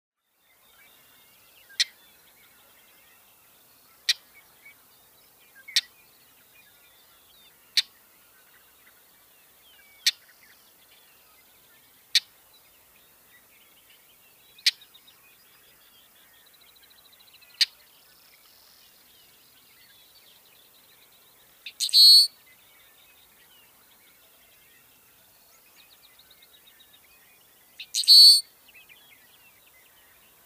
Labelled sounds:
Brewer's Blackbird (Euphagus cyanocephalus)
- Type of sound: call, song
- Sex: male
- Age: adult
- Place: Harriet Rd, Plumas County, California, United States
- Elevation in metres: 1500
- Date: 2022-05-26 05:52